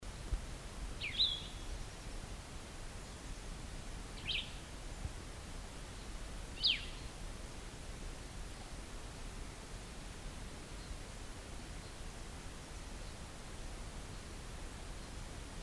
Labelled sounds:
Plumbeous Vireo (Vireo plumbeus)
- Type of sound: call, song
- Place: South Fork, Portal, Arizona, United States
- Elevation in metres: 1600
- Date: 2016-08-17 06:30